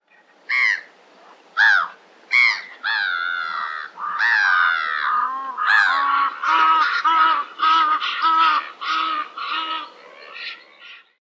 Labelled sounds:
Grey-headed Gull (Chroicocephalus cirrocephalus)
- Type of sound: flight call
- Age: adult
- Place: City of Matlosana (near Orkney), Northern Free State, Free State, South Africa
- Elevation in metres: 1300
- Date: 2021-07-27 15:30
- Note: Flying overhead at mine slimes dam